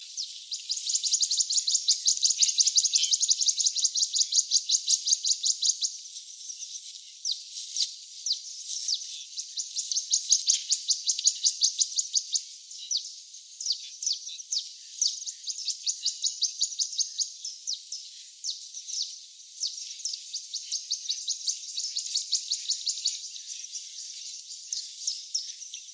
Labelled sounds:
Tawny-flanked Prinia (Prinia subflava)
- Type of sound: song
- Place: Research Flats on campus, University of Dar es salaam, Tanzania
- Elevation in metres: 100
- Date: 2019-01-06 08:00
- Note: Zoom H6 and EM-172